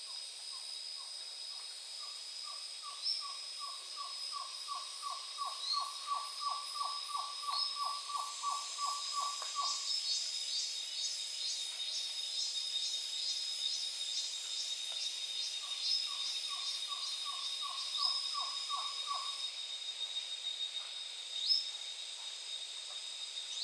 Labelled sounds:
Blue-crowned Manakin (Lepidothrix coronata)